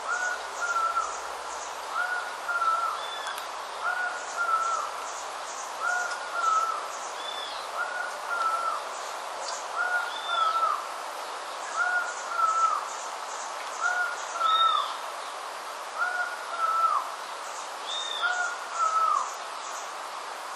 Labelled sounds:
Laughing Falcon (Herpetotheres cachinnans)
- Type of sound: song